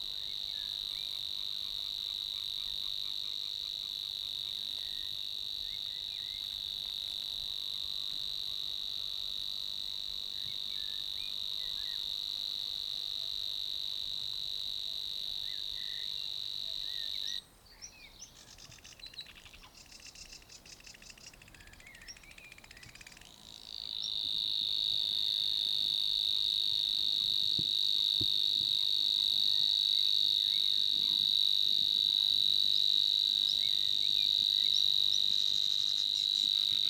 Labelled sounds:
Savi's Warbler (Locustella luscinioides)
- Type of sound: song